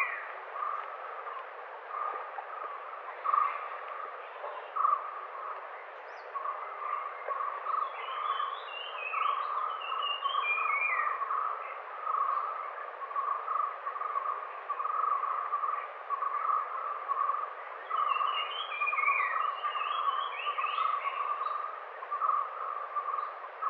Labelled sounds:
White-cheeked Barbet (Psilopogon viridis)
- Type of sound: song